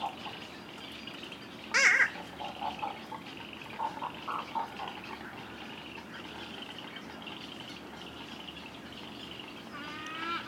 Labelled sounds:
Fish Crow (Corvus ossifragus)
- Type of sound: call